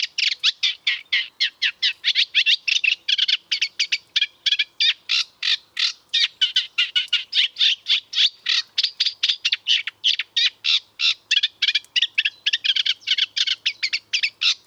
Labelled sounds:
Eurasian Reed Warbler (Acrocephalus scirpaceus)
- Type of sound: song